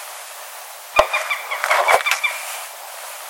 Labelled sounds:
Northern Goshawk (Accipiter gentilis)
- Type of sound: call
- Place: Pau, Pyrénées-Atlantiques, Aquitaine, France
- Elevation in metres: 220
- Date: 2015-02-18 11:30
- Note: Calls recorded at about 11:30 am in a big forest (Oaks, Beeches). Not seen bird. Probably a bird of prey. Accipiter gentilis ? Thank you in advance for your help. Bernard